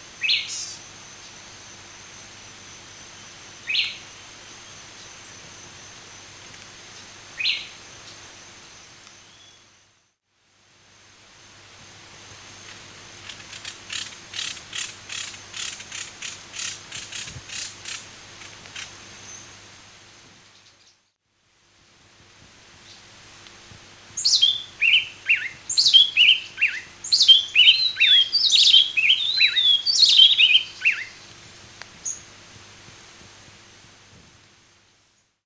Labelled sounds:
Superciliated Wren (Cantorchilus superciliaris)
- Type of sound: song